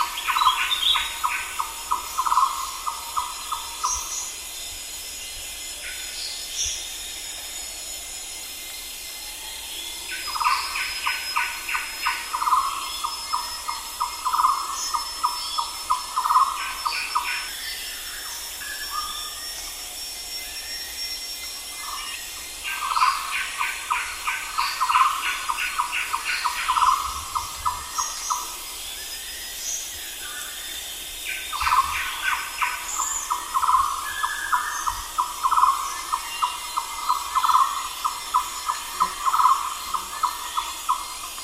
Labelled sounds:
Yellow-crowned Barbet (Psilopogon henricii)
- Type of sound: song